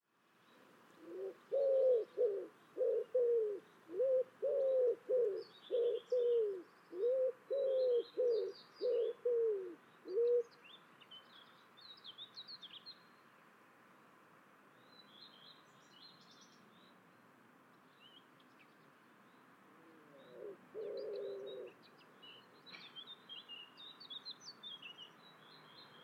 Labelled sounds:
Common Wood Pigeon (Columba palumbus)
- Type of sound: song
- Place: Głogów (near Ruszowice), głogowski, Województwo dolnośląskie, Poland
- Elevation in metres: 100
- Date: 2023-05-03 13:00